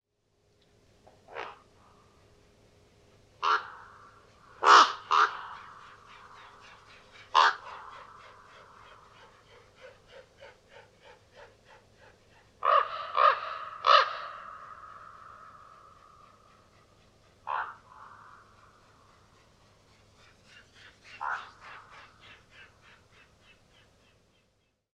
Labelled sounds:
Northern Raven (Corvus corax)
- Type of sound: flight call
- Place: Degersjön, Umeå Municipality, Västerbottens län, Sweden
- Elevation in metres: 50
- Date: 2024-03-06 11:00